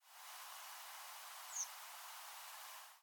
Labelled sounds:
Redwing (Turdus iliacus)
- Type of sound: flight call
- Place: Robertsfors Ö, Robertsfors Municipality, Västerbottens län, Sweden
- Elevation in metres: 0
- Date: 2019-09-29 00:30
- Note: Nogmig recording. Though a possible Reed Bunting, I.D. resolved in forum as Redwing